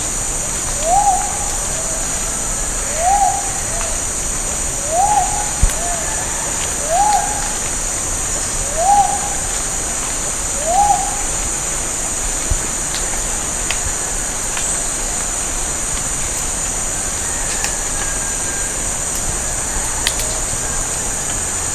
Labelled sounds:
Sultan's Cuckoo-Dove (Macropygia doreya)
- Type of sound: song